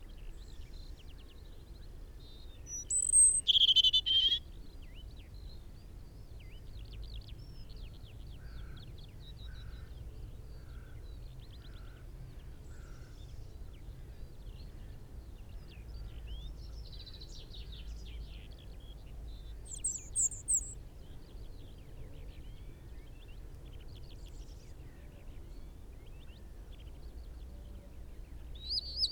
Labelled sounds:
European Robin (Erithacus rubecula)
- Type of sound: song
- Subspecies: melophilus
- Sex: male
- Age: adult
- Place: Great Britain (near Helperthorpe), North Yorkshire, England, United Kingdom
- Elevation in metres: 130
- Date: 2021-02-26 07:59